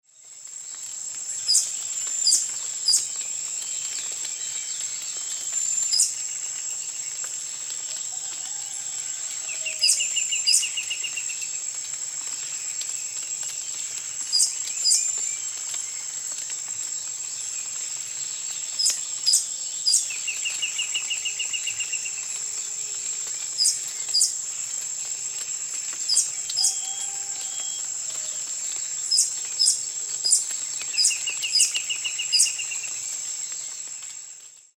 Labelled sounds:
White-whiskered Hermit (Phaethornis yaruqui)
- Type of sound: subsong
- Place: Esmeraldas: Playa de Oro, foothill zone ca. 7 km E of village, Río Santiago, Ecuador
- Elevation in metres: 60
- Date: 1997-06-03